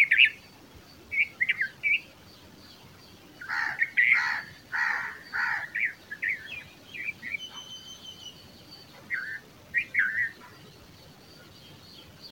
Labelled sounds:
Red-vented Bulbul (Pycnonotus cafer)